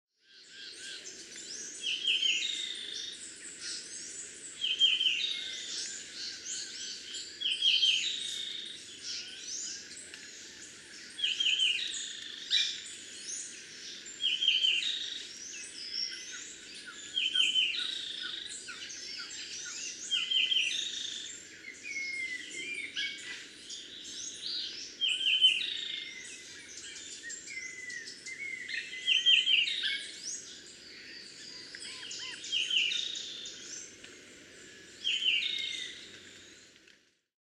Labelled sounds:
Ashy-headed Greenlet (Hylophilus pectoralis)
- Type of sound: call, song
- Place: Peperpot, Commewijne, Suriname
- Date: 2007-03-14